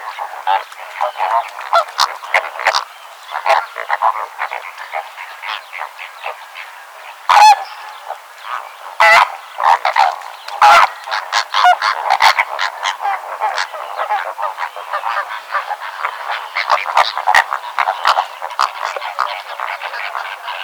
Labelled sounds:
Greater Flamingo (Phoenicopterus roseus)